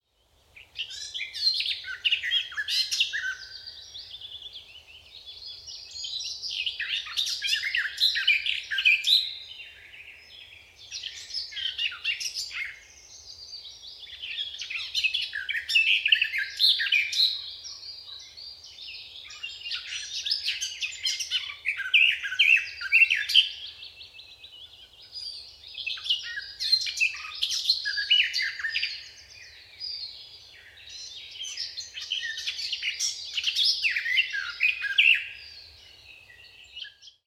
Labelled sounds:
Garden Warbler (Sylvia borin)
- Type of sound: song
- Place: Gorod Severoural'sk, Sverdlovskaya oblast', Russian Federation
- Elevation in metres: 300
- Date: 2018-06-13 05:00